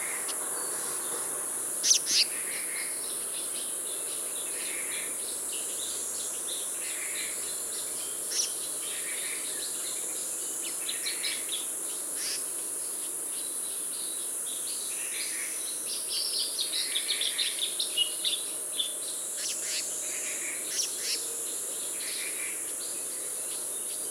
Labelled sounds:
Black-naped Monarch (Hypothymis azurea)
- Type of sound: call
- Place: Jiji Township, Taiwan
- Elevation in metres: 260
- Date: 2020-05-15 10:30